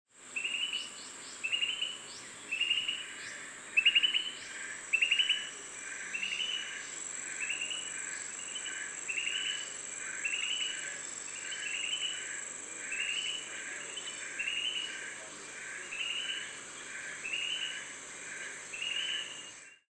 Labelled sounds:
Spectacled Bulbul (Ixodia erythropthalmos)